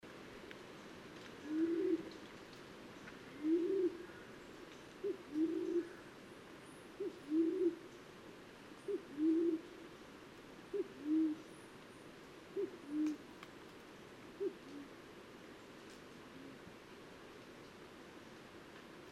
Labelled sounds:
Band-tailed Pigeon (Patagioenas fasciata)
- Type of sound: song
- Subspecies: fasciata
- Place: Campamento El Triunfo, Chiapas, Mexico
- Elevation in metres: 1900
- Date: 2015-03-23 14:37